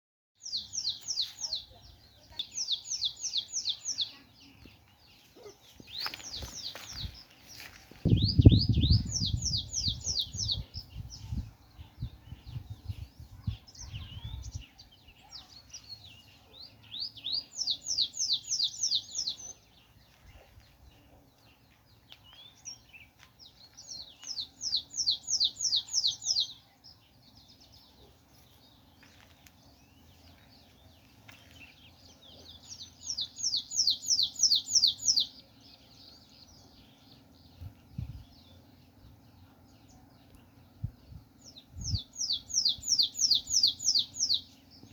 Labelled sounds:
Golden-breasted Bunting (Emberiza flaviventris)
- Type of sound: call
- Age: adult
- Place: kikatiti, Meru, Arusha Region, Tanzania
- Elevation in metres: 1100
- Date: 2020-12-27 16:00